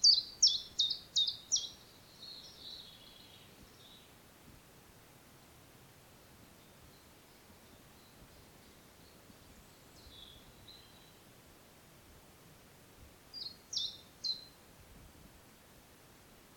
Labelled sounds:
Common Chiffchaff (Phylloscopus collybita)
- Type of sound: song